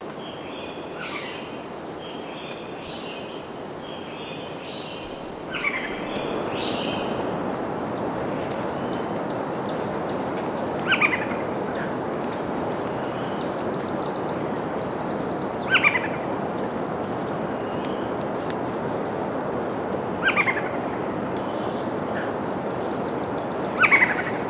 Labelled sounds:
Golden-headed Quetzal (Pharomachrus auriceps)
- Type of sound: call
- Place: Huila, San Agustín, Reserva Los Yalcones, Cerca a la casa de la Reserva, Colombia
- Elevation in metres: 2500
- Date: 2005-08-20